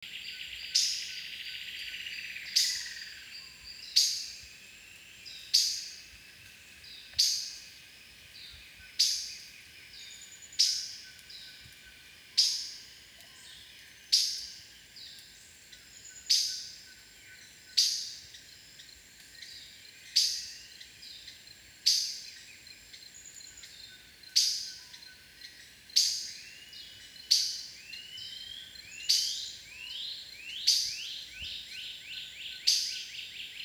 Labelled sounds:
Plain-brown Woodcreeper (Dendrocincla fuliginosa)
- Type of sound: call
- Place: Cidelândia, Maranhão, Brazil
- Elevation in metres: 170
- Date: 2019-02-14 05:30